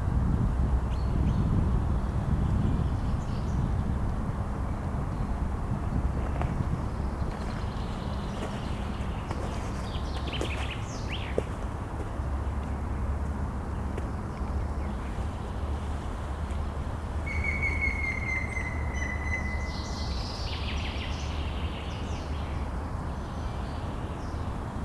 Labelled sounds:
Grey-headed Woodpecker (Picus canus)